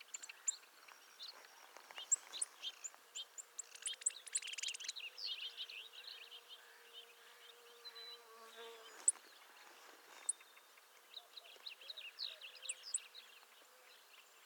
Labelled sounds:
Botteri's Sparrow (Peucaea botterii)